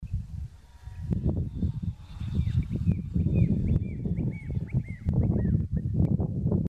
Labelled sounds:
Jameson's Snipe (Gallinago jamesoni)
- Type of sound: song, canto en vuelo
- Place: Loja, Ecuador
- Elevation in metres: 3600
- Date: 2018-12-23 18:30